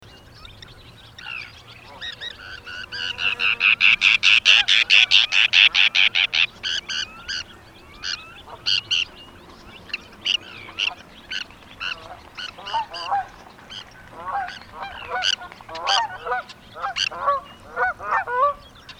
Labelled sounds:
Forster's Tern (Sterna forsteri)
- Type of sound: call
- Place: Tule Lake National Wildlife Refuge, Siskiyou Co., California, United States
- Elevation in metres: 1200
- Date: 2013-07-17 17:30
- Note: natural vocalizations; calls from a pair of birds interacting as they flew over a large lake